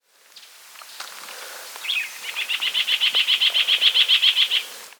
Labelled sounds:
Reunion Cuckooshrike (Lalage newtoni)
- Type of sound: call
- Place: Plaine de Chicots, Reunion, France
- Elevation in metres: 1400
- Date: 2013-07-12 08:30